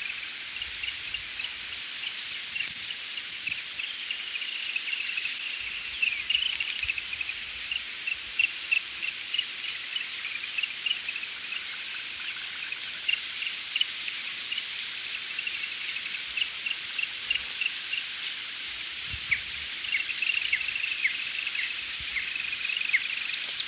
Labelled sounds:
Russet-crowned Crake (Rufirallus viridis)
- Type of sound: call